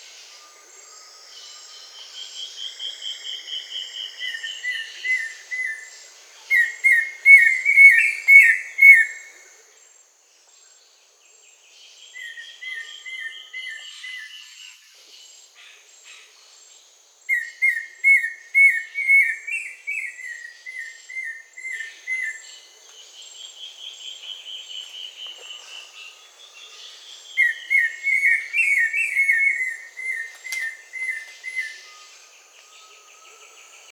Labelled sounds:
White-shouldered Antbird (Percnostola melanoceps)
- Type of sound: song